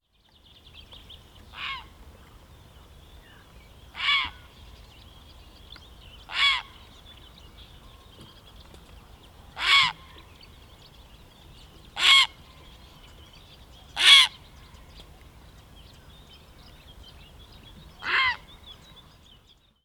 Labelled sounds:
Grey Heron (Ardea cinerea)
- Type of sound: flight call
- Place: Pevestorfer Wiesen, Hoehbeck, Lower Saxony, Germany
- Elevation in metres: 20
- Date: 2013-06-18 05:45
- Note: A bird flying over partial submersed meadows